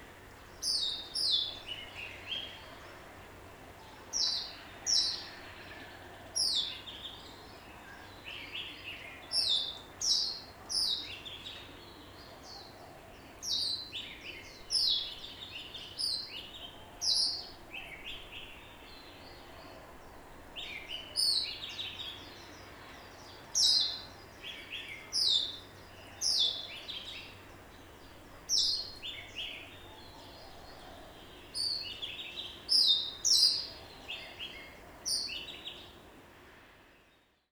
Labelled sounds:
Chestnut-flanked White-eye (Zosterops erythropleurus)
- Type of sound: call